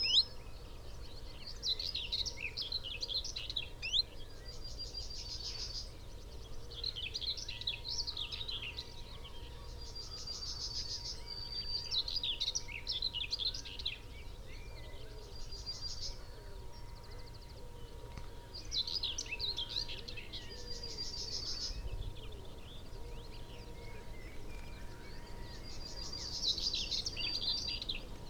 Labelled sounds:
Common Chiffchaff (Phylloscopus collybita)
- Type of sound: call